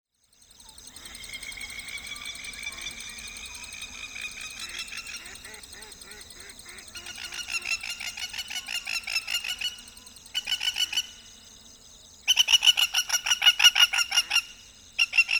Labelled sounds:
Masked Lapwing (Vanellus miles)
- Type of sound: call
- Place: Nuga Nuga National Park, Queensland, Australia
- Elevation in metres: 280
- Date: 2022-01-30 07:30